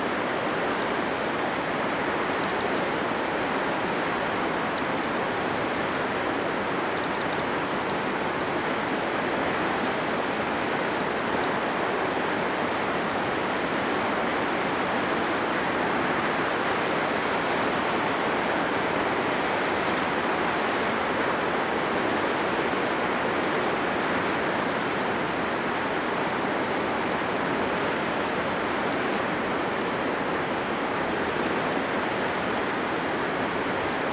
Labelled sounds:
Common Sandpiper (Actitis hypoleucos)